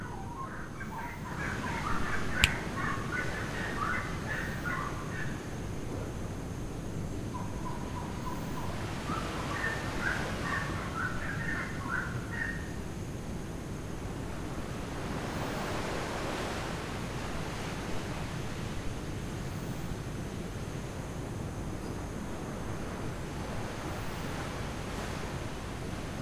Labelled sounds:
Grey-cowled Wood Rail (Aramides cajaneus)
- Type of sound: song
- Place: Panama
- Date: 2009-08-13